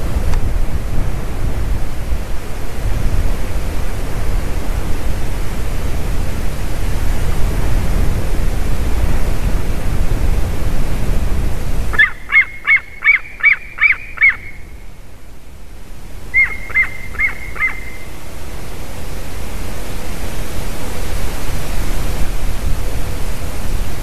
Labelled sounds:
White-tailed Eagle (Haliaeetus albicilla)